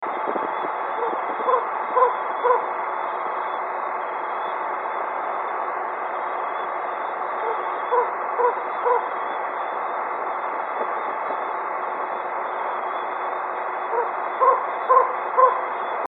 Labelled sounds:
Torotoroka Scops Owl (Otus madagascariensis)
- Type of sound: call
- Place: Hotel Jardin du Roi, Isalo NP, Toliara Prov., Madagascar
- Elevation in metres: 784
- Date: 2010-11-10 21:10